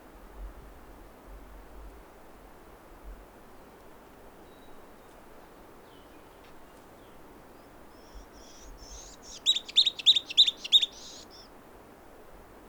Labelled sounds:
Des Murs's Wiretail (Sylviorthorhynchus desmurii)
- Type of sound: song